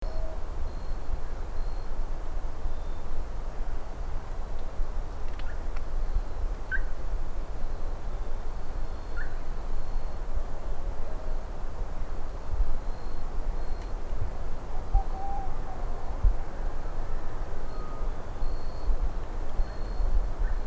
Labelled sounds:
Short-tailed Nighthawk (Lurocalis semitorquatus)
- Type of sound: flight call
- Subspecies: stonei
- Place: Distrito Metropolitano de Quito, Pichincha, Parroquia Nanegalito, Nueva Granada, Hacienda Los Yumbos, Ecuador
- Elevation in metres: 1600
- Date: 2020-07-10 05:45